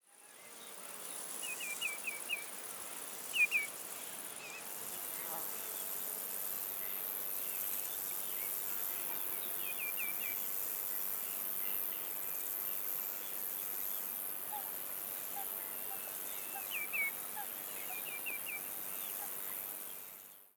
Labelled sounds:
Common Greenshank (Tringa nebularia)
- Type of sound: flight call
- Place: Gmina Michałowo (near Maruszka), Powiat hajnowski, Podlaskie, Poland
- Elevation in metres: 140
- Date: 2021-07-20 13:20
- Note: Big water reservoir, ME 66, Tascam DR-100 MK III